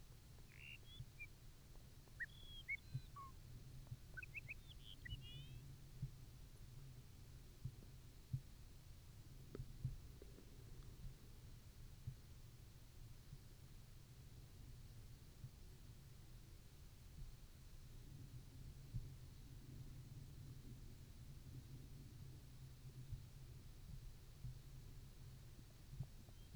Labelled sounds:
Dupont's Lark (Chersophilus duponti)
- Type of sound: song